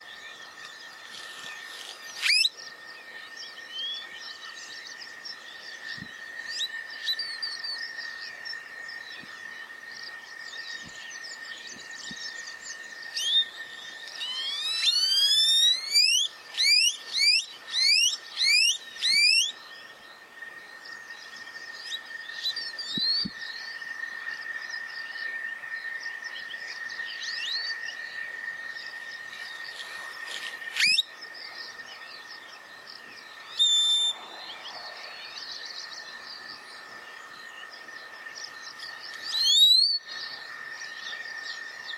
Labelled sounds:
Great-tailed Grackle (Quiscalus mexicanus)
- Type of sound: song
- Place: Ciudad del Saber, Panama
- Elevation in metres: 30
- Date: 2015-03-24 06:00